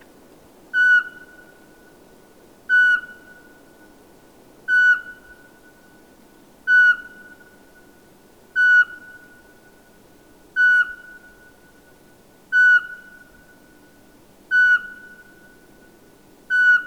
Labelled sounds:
Eurasian Pygmy Owl (Glaucidium passerinum)